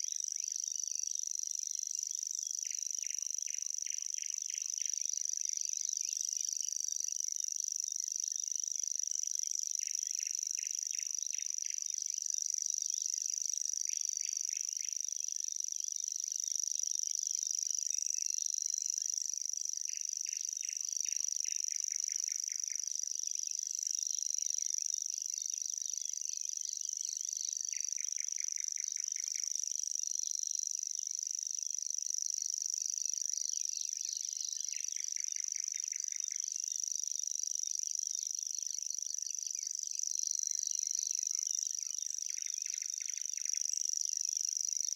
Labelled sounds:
Common Grasshopper Warbler (Locustella naevia)
- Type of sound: song